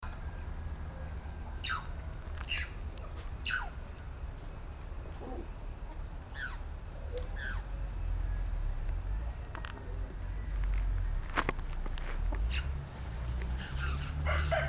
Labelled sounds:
White-throated Magpie-Jay (Calocitta formosa)
- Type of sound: call
- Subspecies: pompata
- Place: Laguna Villa Royal, Caserío La Paz, Honduras
- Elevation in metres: 1000
- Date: 2015-12-31 06:30